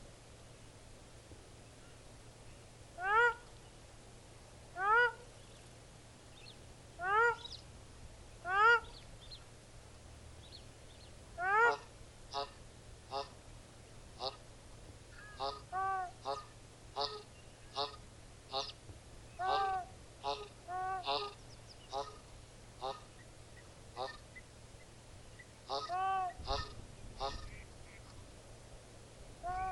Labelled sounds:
South African Shelduck (Tadorna cana)
- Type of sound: call